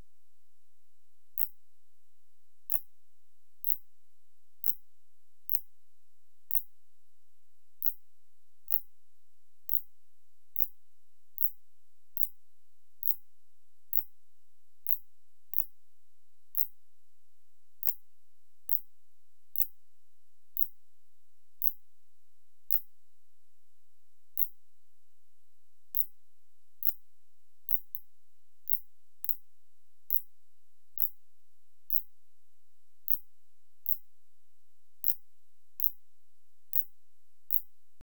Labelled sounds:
Mediterranean Katydid (Phaneroptera nana)
- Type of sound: ? calling song